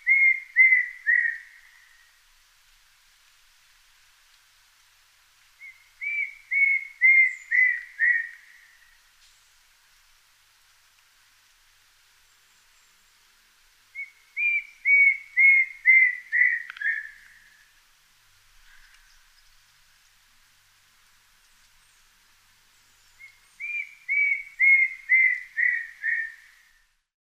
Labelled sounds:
Ocellated Quail (Cyrtonyx ocellatus)
- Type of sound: call